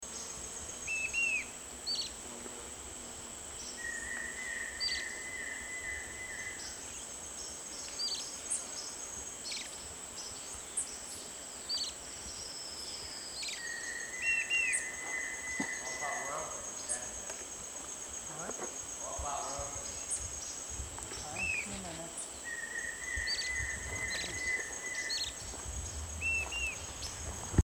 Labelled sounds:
Yellow-crowned Tyrannulet (Tyrannulus elatus)
- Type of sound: song
- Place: Rio Javarí, AM. Reserva Natural Palmarí, Brazil
- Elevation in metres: 80
- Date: 2020-09-22 07:00